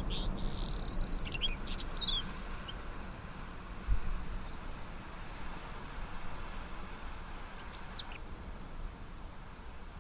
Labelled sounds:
Sabota Lark (Calendulauda sabota)
- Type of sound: song
- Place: Graaff-Reinet, Western District, Eastern Cape, South Africa
- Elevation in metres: 750
- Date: 2017-02-05 17:30